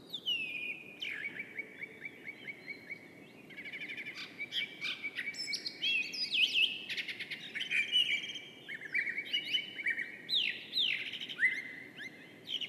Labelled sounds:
Chinese Blackbird (Turdus mandarinus)